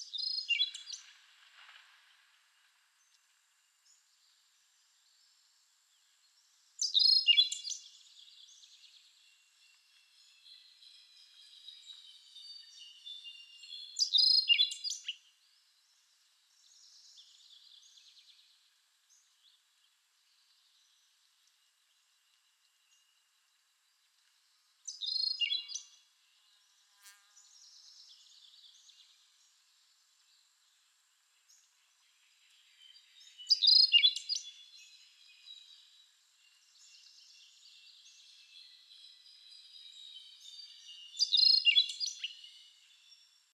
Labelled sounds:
Orange-billed Nightingale-Thrush (Catharus aurantiirostris)
- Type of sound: song